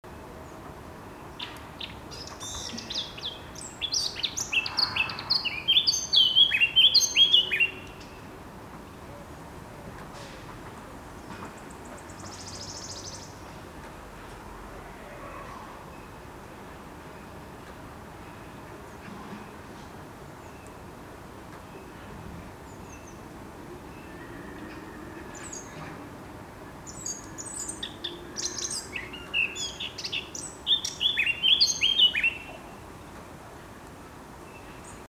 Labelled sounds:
Eurasian Blackcap (Sylvia atricapilla)
- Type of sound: song
- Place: Warszawa, Wyścigi, Poland
- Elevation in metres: 100
- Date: 2013-05-04 10:04